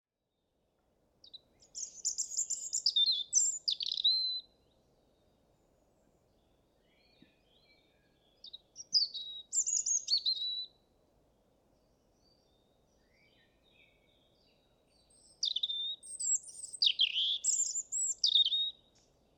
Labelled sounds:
European Robin (Erithacus rubecula)
- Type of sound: song
- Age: adult
- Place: Arrondissement de Gap (near Montgardin), Hautes-Alpes, Provence-Alpes-Côte d'Azur, France
- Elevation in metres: 1000
- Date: 2024-03-29 10:00